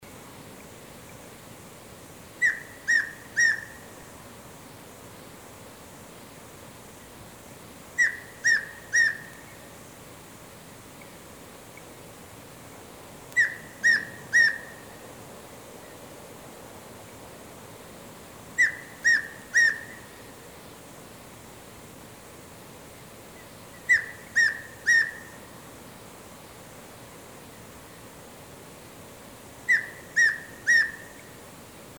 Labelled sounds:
Tawny Antpitta (Grallaria quitensis)
- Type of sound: song
- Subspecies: quitensis
- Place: Cotopaxi: Laguna de Limpiopungo, Ecuador
- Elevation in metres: 3850
- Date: 1983-10-08